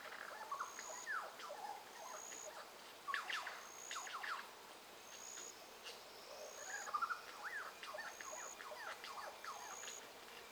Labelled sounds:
Superb Lyrebird (Menura novaehollandiae)
- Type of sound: call